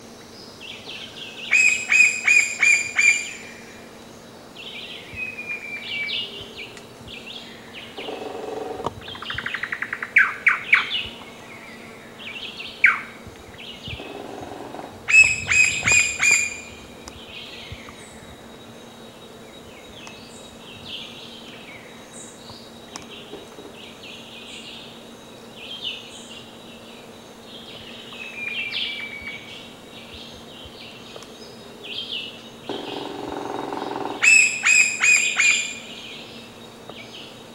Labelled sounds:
Ochre-backed Woodpecker (Celeus ochraceus)
- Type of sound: song
- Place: Crasto forest, Sergipe, Brazil
- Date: 2004-02-03 09:30
- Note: ID certainty 100%. (Archiv. tape 306 side A track 41 seq. A)